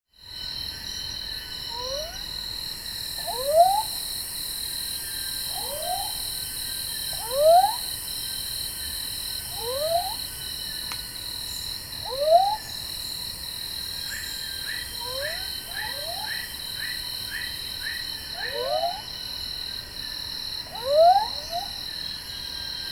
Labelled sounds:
Abavorana luctuosa
- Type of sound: advertisement call
- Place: Kubah National Park, near Kuching, Sarawak, Malaysia
- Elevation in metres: 280
- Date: 2014-05-22 16:30